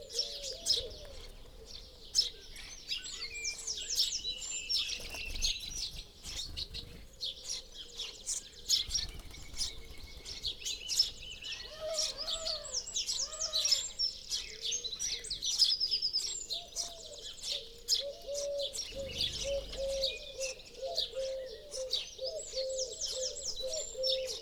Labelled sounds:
Eurasian Tree Sparrow (Passer montanus)
- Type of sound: call